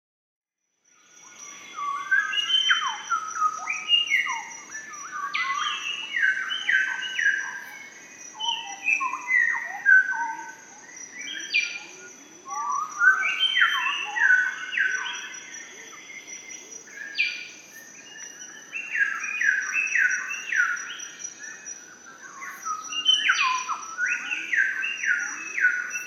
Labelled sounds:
Rusty Pitohui (Pseudorectes ferrugineus)
- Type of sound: song
- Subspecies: leucorhynchus
- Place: Kota Waisai, Kabupaten Raja Ampat, Papua Barat, Indonesia
- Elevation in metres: 30
- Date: 2019-08-27 06:30